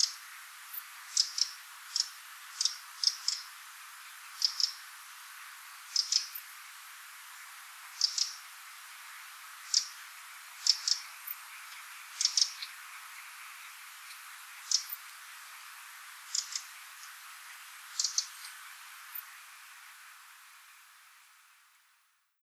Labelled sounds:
Eurasian Wren (Troglodytes troglodytes)
- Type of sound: alarm call